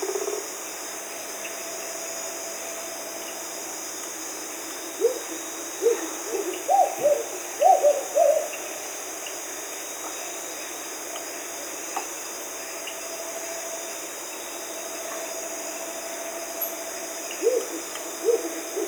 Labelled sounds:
African Wood Owl (Strix woodfordii)
- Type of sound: call, song
- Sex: female, male
- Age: adult
- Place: Family Cottage, Bagamoyo, Pwani Region, Tanzania
- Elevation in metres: 10
- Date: 2018-12-15 04:30
- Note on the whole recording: Overnight recording 40-50 meters from the beach, droprig tied to tree in garden. Also a monkey sp. in the recording